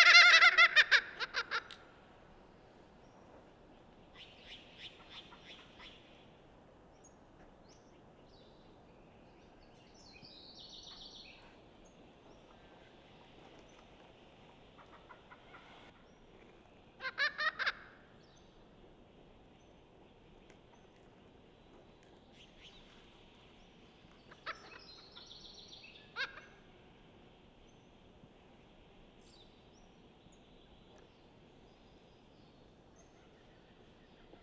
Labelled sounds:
Maroon-fronted Parrot (Rhynchopsitta terrisi)
- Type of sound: call